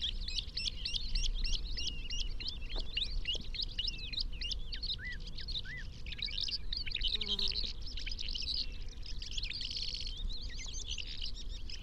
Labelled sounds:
Calandra Lark (Melanocorypha calandra)